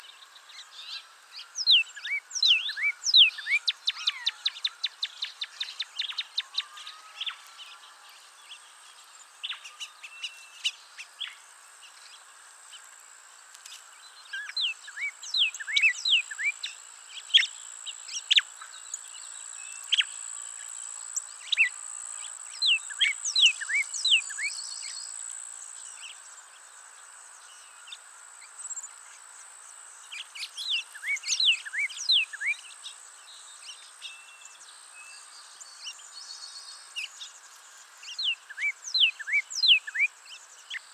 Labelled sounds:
Northern Cardinal (Cardinalis cardinalis)
- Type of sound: song
- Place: Parque Ecológico de Xochimilco, Mexico
- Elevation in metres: 2200
- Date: 2021-06-11 11:00